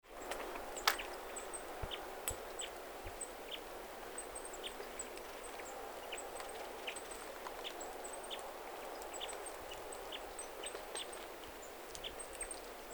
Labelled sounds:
Red Crossbill (Loxia curvirostra)
- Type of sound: call, song
- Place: Gmina Lipowiec Kościelny, mławski, mazowieckie, Poland
- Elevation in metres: 160
- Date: 2014-01-17 13:30
- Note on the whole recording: In the recording chitter calls type X and C. At 1:06 feeding Red Crossbills type X beckoning over an arriving bird (also type X), and start to feed again. Habitat: coniferous forest (pine and larch)